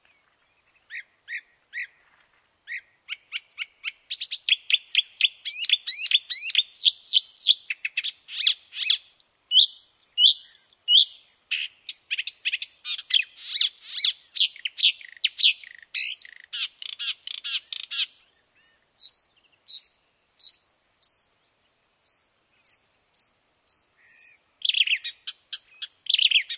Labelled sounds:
Marsh Warbler (Acrocephalus palustris)